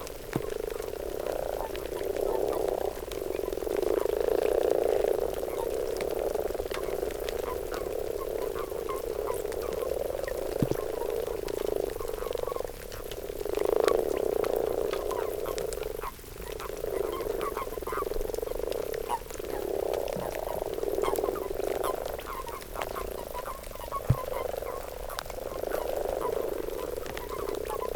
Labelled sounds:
Common Frog (Rana temporaria)
- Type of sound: advertisement call